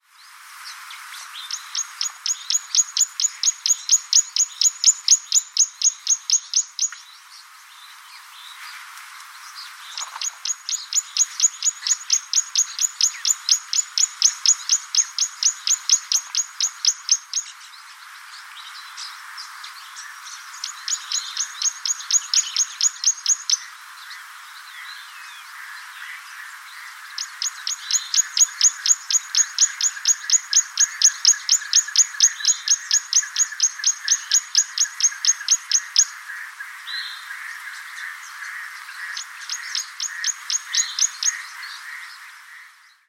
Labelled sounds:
Tawny-flanked Prinia (Prinia subflava)
- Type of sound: song
- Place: Port Alfred, Eastern Cape, South Africa
- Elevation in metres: 0
- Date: 2016-09-24 09:51